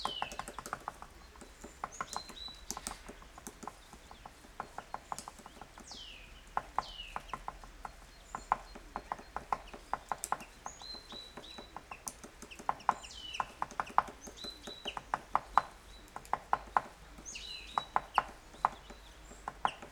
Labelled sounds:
Great Spotted Woodpecker (Dendrocopos major)
- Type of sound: call